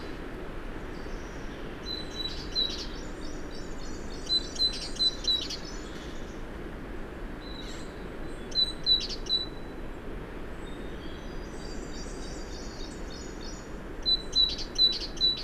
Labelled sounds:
Great Tit (Parus major)
- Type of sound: song